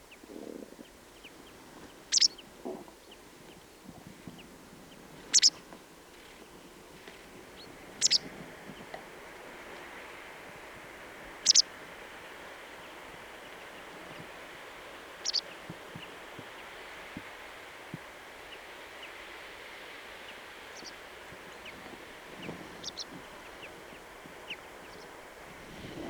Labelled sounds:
White Wagtail (Motacilla alba)
- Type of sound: flight call